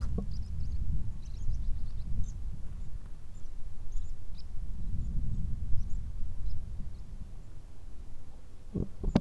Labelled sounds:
Meadow Pipit (Anthus pratensis)
- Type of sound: call
- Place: Mioto, Portugal
- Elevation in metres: 170
- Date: 2022-09-27 13:52